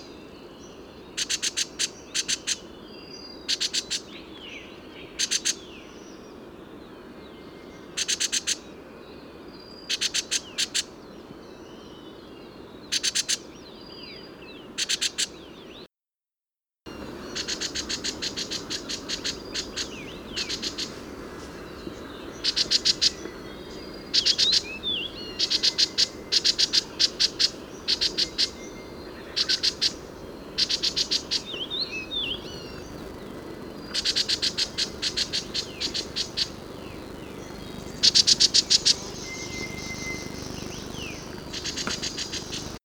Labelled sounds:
Green-backed Tit (Parus monticolus)
- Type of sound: call